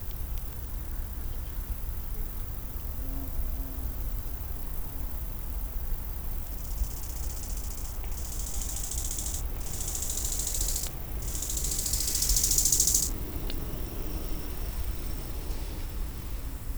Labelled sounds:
Chorthippus biguttulus
- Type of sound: courtship song